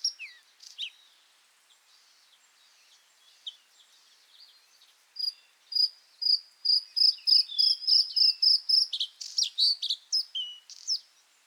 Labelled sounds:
Bluethroat (Luscinia svecica)
- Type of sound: song